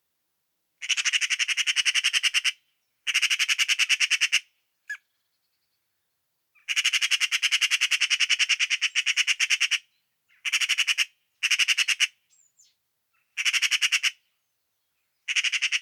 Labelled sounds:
Eurasian Magpie (Pica pica)
- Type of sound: call